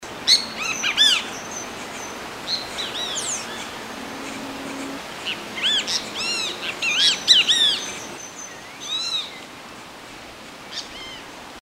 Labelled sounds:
Great Kiskadee (Pitangus sulphuratus)
- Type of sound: call
- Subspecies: guatimalensis
- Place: Tapanti National Park, Costa Rica
- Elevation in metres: 1500
- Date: 2012-06-29